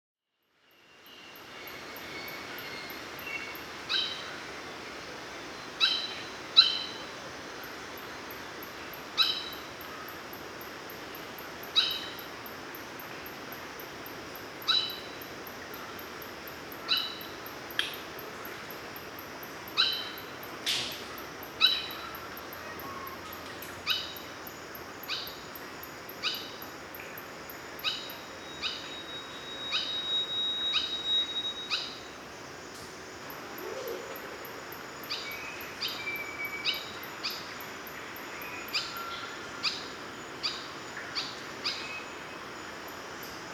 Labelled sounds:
Black Thicket Fantail (Rhipidura maculipectus)
- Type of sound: call
- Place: near Marandan Weser, Batanta, Indonesia
- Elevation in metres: 30
- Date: 2019-08-24 08:30